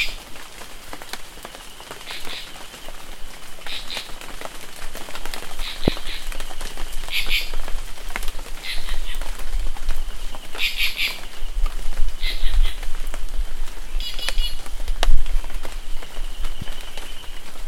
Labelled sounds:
Inca Jay (Cyanocorax yncas)
- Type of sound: song